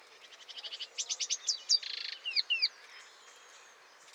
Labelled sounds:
Marsh Warbler (Acrocephalus palustris)
- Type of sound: mimicry/imitation, song
- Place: Gif-sur-Yvette, Essonne, Île-de-France, France
- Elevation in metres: 60
- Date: 2020-05-21 09:00